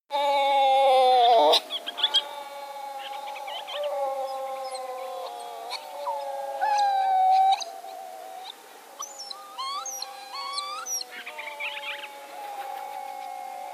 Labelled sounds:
Desertas Petrel (Pterodroma deserta)
- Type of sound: call, nocturnal flight call
- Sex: female, male
- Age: adult
- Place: Bugio, Madeira, Portugal
- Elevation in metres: 300
- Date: 2019-09-17 21:30
- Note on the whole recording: Birds were recorded arriving in the colony at night, calling in flight, passing by, sometimes in couples or small groups of three to four individuals, chasing each other. Probably, a large percentage of the calling birds are non-breeders or prospecting birds. Moaning calls (lower and slightly more hoarse probably by females e.g. at 0:00 to 0:04, higher and more clear probably by males e.g at 0:05 to 0:06) and whimpering calls, often repeated, e.g at 0:08 to 0:10 were recorded. These whimpering calls are also performed by birds on the ground. Wing beats and the sound of the wings of gliding birds cutting through the air can be heard, too. Flight calls of incoming Band-rumped Storm-petrels Oceanodroma castro, presumably from a winter-breeding population, can also be heard on the recording, e.g 0:20). Calling activity in the colony was only high before the moonrise. The recording was modified using a high pass filter at 300 Hz and moderate noise reduction. Acknowledgements: Paulo Oliviera and Dilia Menezes, IFCN - Parque Natural da Madeira; Mónica Silva, Centro de Ecologia, Evolução e Alterações Ambientais (cE3c), Faculdade de Ciências, Universidade de Lisboa